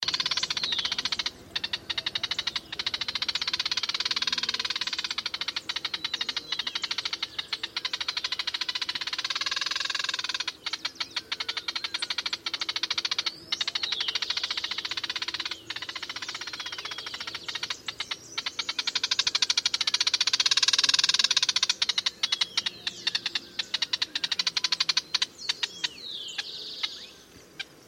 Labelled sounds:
Rufous-necked Foliage-gleaner (Syndactyla ruficollis)
- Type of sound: song
- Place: Porculla Pass, Peru
- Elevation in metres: 1800
- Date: 2015-07-04 08:00